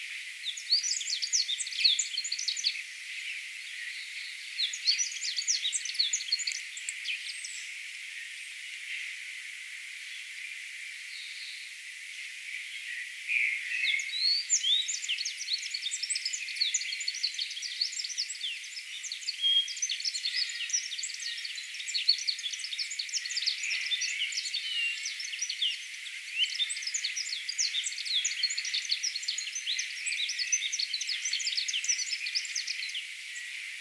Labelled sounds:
African Citril (Crithagra citrinelloides)
- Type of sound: song
- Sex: male
- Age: adult
- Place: Naivasha Town (near Naivasha), Naivasha, Nakuru County, Kenya
- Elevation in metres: 1900
- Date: 2022-04-14 08:00